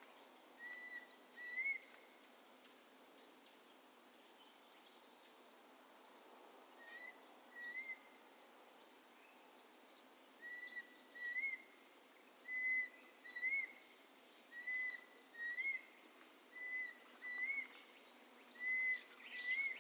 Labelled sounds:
Crested Shriketit (Falcunculus frontatus)